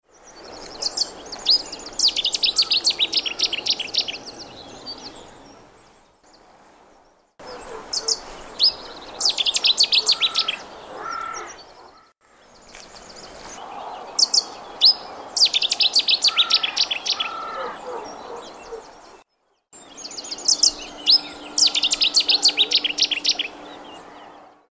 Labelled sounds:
Cetti's Warbler (Cettia cetti)
- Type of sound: song, subsong
- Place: Solaíño, Imo, Dodro, A Coruña, Galicia, Spain
- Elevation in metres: 0
- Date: 2021-04-17 09:30
- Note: Several songs cut from a two-minute recording